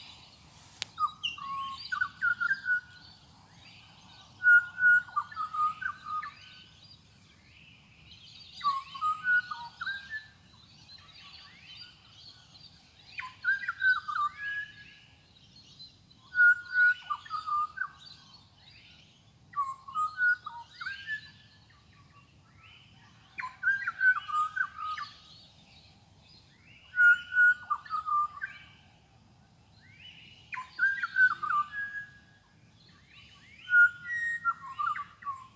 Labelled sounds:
Pied Butcherbird (Cracticus nigrogularis)
- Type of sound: dawn song